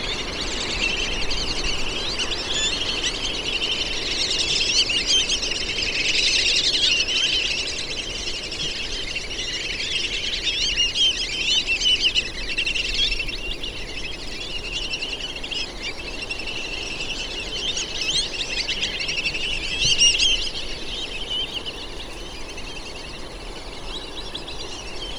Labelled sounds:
Black-bellied Whistling Duck (Dendrocygna autumnalis)
- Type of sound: flight call